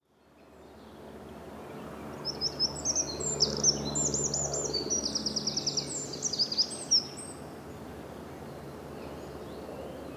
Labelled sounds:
Eurasian Wren (Troglodytes troglodytes)
- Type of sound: song
- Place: Naturpark Stromberg-Heuchelberg, Baden-Württemberg, Germany
- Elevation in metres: 320
- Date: 2019-03-08 16:39
- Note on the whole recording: Recording starts with a Wren singing in dense young deciduous forest. Then a second Wren joins in. Counter-singing. Windy. High-pass filter 75 Hz 48 dB, 400 Hz 6 dB